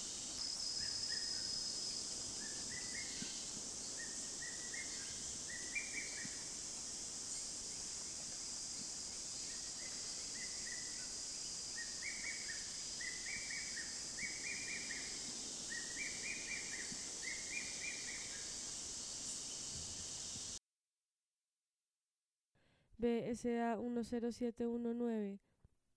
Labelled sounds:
Ornate Hawk-Eagle (Spizaetus ornatus)
- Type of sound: call